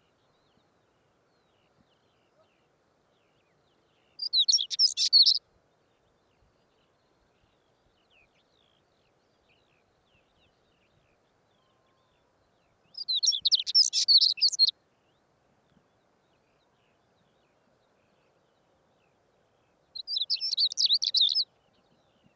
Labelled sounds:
Siberian Stonechat (Saxicola maurus)
- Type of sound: song